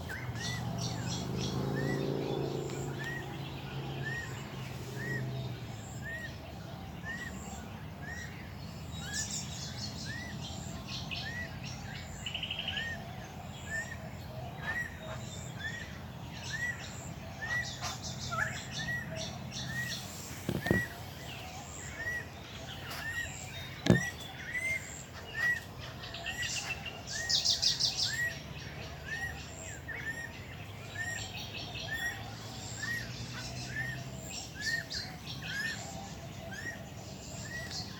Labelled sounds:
Helmeted Friarbird (Philemon buceroides)
- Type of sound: begging call
- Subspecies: gordoni
- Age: juvenile
- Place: Charles Darwin University, Darwin Municipality, Northern Territory, Australia
- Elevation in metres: 10
- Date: 2021-05-10 06:48
- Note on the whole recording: fully fledged immature begging from foraging parents in mangroves; occasional cries of adult heard (as at 0:46); rise in pitch of begging call when feeding takes place (as at 0:52)